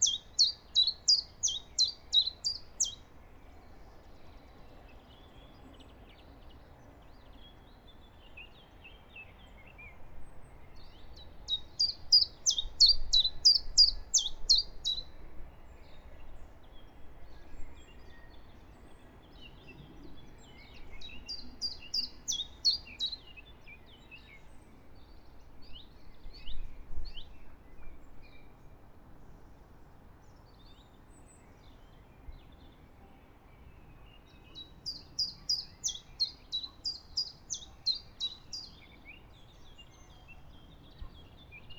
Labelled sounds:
Common Chiffchaff (Phylloscopus collybita)
- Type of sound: song